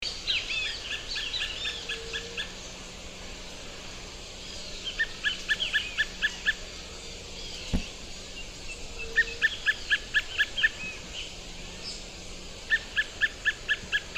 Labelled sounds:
Northern White-fringed Antwren (Formicivora intermedia)
- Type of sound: song
- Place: Quebrada la Honda, zona 1, Ibagué, Tolima, Colombia
- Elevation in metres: 850
- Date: 2017-07-21 08:34